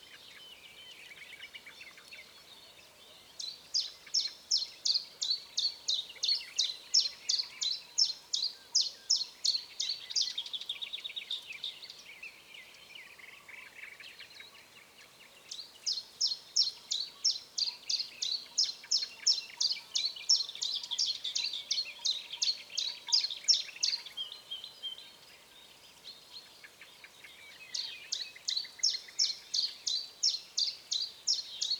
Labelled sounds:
Common Chiffchaff (Phylloscopus collybita)
- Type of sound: song